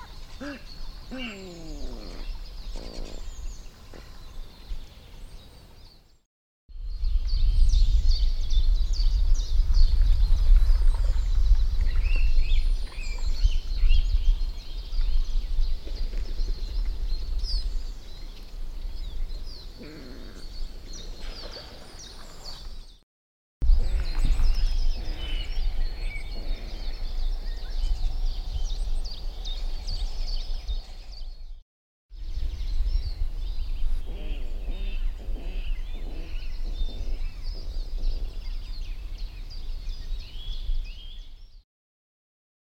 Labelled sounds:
Water Rail (Rallus aquaticus)
- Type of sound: call